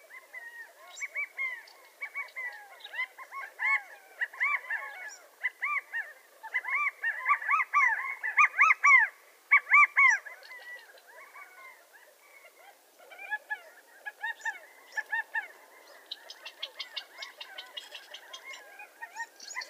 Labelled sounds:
California Quail (Callipepla californica)